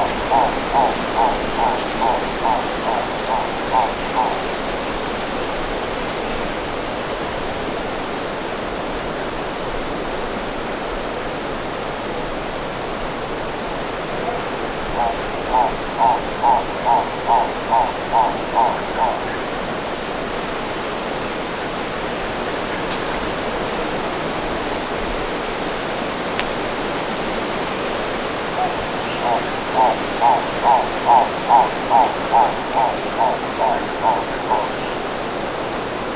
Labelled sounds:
Fischer's Turaco (Tauraco fischeri)
- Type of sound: song